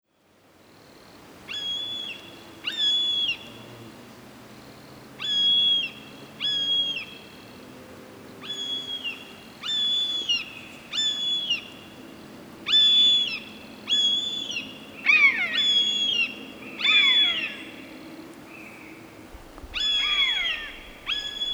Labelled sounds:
Common Buzzard (Buteo buteo)
- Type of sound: flight call
- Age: juvenile
- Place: Naturpark Stromberg-Heuchelberg, Baden-Württemberg, Germany
- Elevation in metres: 280
- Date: 2015-07-26
- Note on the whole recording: At least 3 Buzzards (probably adult and fledgling) soaring low over forest. Close to edge of forest. Noon